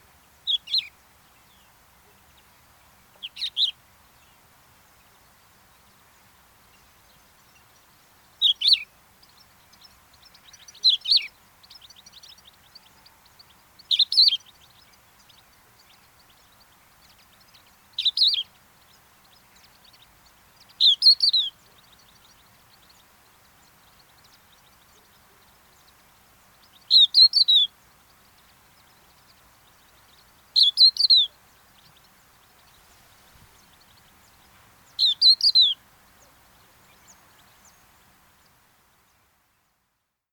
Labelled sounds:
Crested Lark (Galerida cristata)
- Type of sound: call